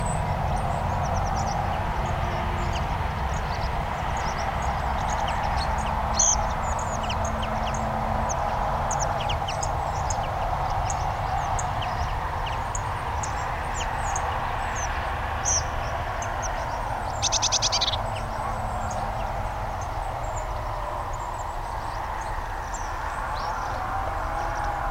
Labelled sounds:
Rustic Bunting (Emberiza rustica)
- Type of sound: call, flight call
- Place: Mörbylånga Municipality, Kalmar County, Sweden
- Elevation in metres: 0
- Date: 2023-09-27 07:45